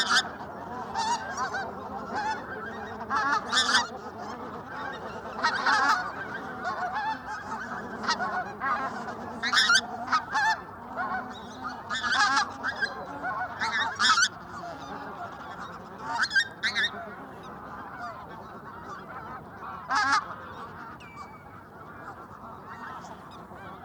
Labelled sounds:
Pink-footed Goose (Anser brachyrhynchus)
- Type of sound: call